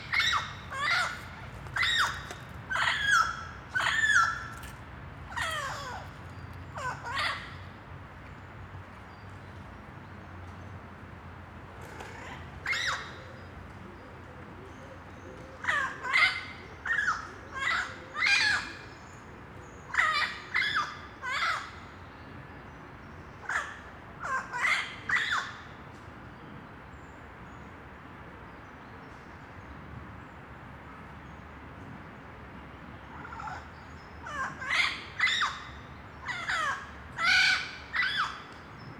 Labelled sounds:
Yellow-headed Amazon (Amazona oratrix)
- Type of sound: call